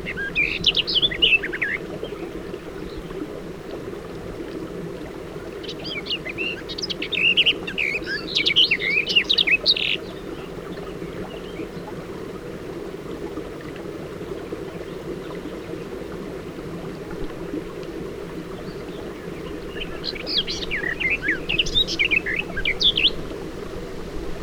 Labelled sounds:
Garden Warbler (Sylvia borin)
- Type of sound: song